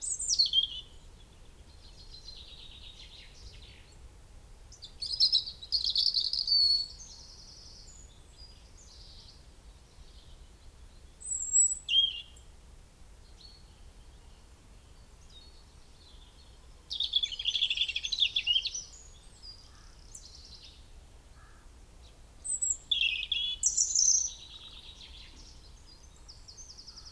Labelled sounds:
European Robin (Erithacus rubecula)
- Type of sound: song